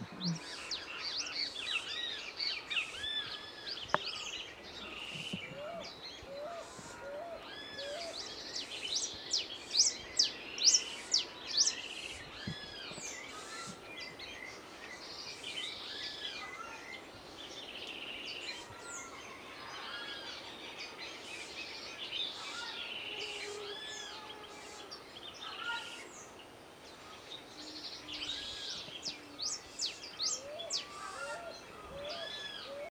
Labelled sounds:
Black-and-rufous Warbling Finch (Poospiza nigrorufa)
- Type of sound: song